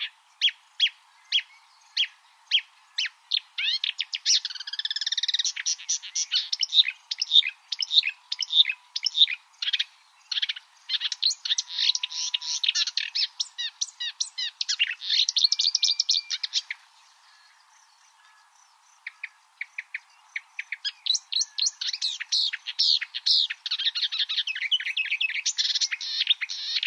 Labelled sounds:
Marsh Warbler (Acrocephalus palustris)
- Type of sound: song